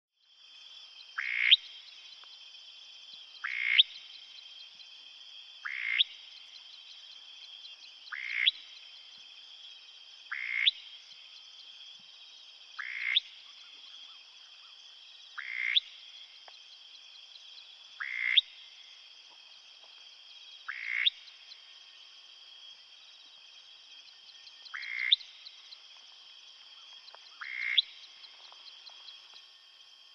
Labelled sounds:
Croaking Cisticola (Cisticola natalensis)
- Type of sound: song
- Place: Mutinondo Wilderness area, Northern Province, Zambia
- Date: 2017-12-13 10:00